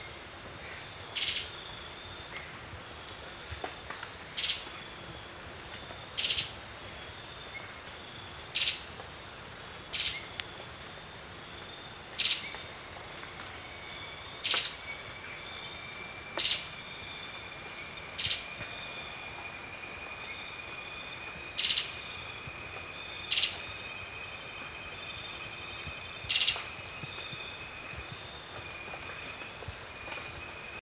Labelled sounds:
Sharp-tailed Streamcreeper (Lochmias nematura)
- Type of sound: call